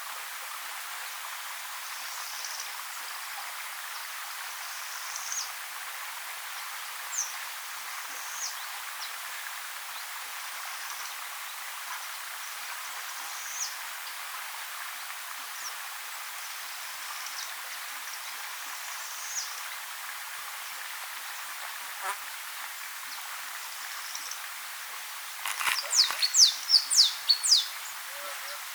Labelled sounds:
Blue-and-yellow Tanager (Rauenia bonariensis)
- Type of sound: song